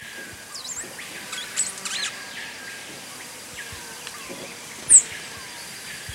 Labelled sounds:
Blue Dacnis (Dacnis cayana)
- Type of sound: call
- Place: El Pauji road, Bolivar, Venezuela
- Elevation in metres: 750
- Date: 2002-07-31 09:30
- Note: ID certainty 100%. (Archiv. tape 156 side B track 32 seq. A)